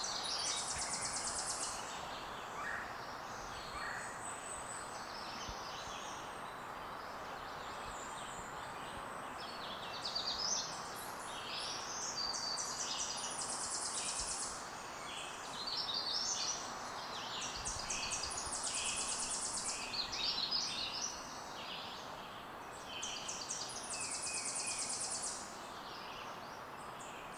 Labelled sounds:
Tennessee Warbler (Leiothlypis peregrina)
- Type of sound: song